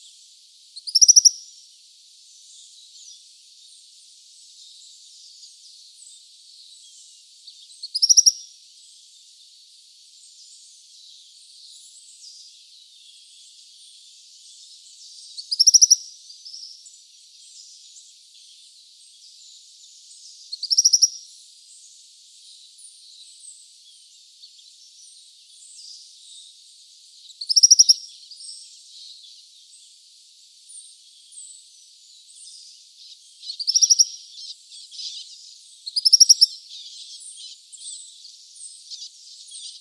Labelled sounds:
Tropical Kingbird (Tyrannus melancholicus)
- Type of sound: song
- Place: Mindo, Pichincha, Ecuador
- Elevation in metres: 1200
- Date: 2015-04-10 07:00